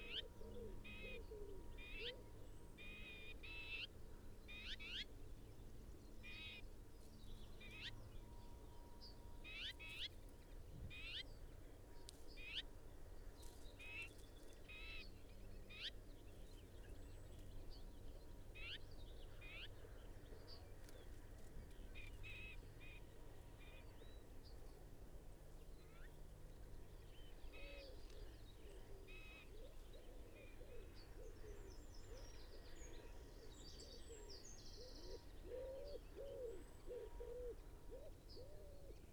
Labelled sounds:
Common Whitethroat (Curruca communis)
- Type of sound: call